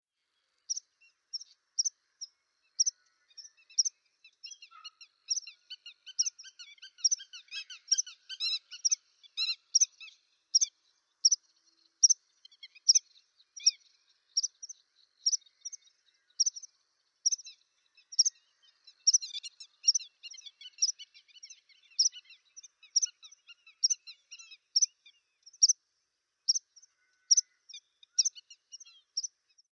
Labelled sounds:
Meadow Pipit (Anthus pratensis)
- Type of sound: call
- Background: Snor)
- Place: Uitkerkse polders, West-Vlaanderen, Belgium
- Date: 2007-05-06 07:35
- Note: Perched on a little pole